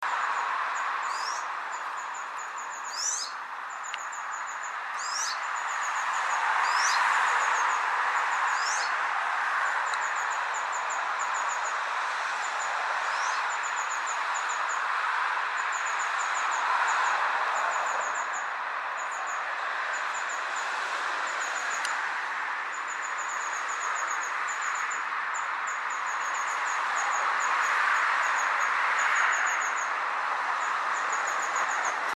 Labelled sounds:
European Serin (Serinus serinus)
- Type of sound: call
- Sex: female
- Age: adult, juvenile
- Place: São Vicente, Braga, Portugal
- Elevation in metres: 190
- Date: 2020-05-16 15:43